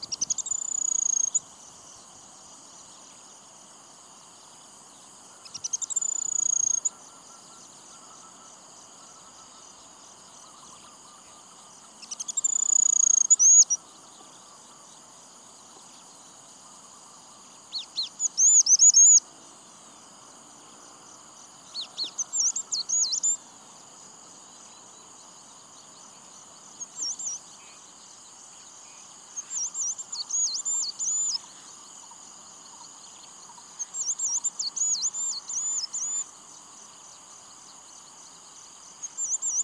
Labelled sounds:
Indochinese Bush Lark (Mirafra erythrocephala)
- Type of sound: song